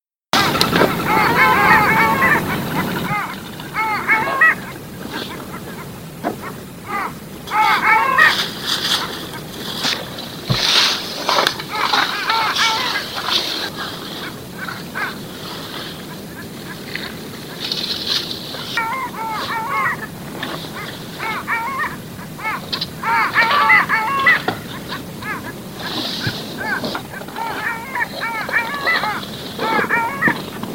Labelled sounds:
Long-tailed Duck (Clangula hyemalis)
- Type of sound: call
- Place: Nemuro-shi, Hokkaidō, Japan
- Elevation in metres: 0
- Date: 2018-02-20 08:30